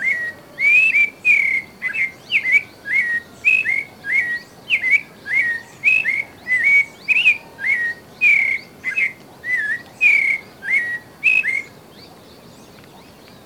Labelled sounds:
Ecuadorian Thrush (Turdus maculirostris)
- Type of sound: song